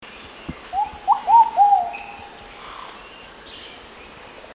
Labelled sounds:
Ruddy Pigeon (Patagioenas subvinacea)
- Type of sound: song
- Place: Amajari, State of Roraima, Brazil
- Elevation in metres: 130
- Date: 2019-02-02 07:30